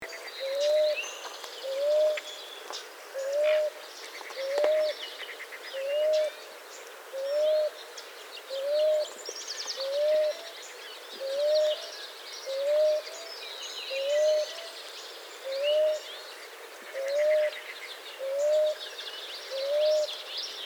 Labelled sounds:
Common Ground Dove (Columbina passerina)
- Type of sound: song
- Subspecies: pallescens
- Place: Arivaca Cienega, Pima Co., Arizona, United States
- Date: 2009-05-22 10:00